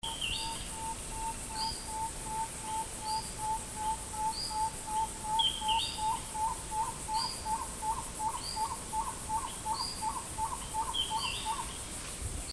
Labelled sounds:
Spotted Bamboowren (Psilorhamphus guttatus)
- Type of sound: song
- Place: Parque Estadual Intervales, SP, Brazil
- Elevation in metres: 690